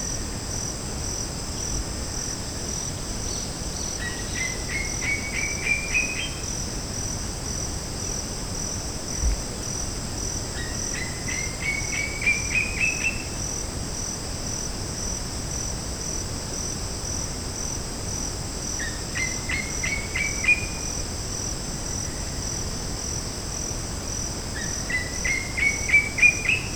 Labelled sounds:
Black Antbird (Cercomacroides serva)
- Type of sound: song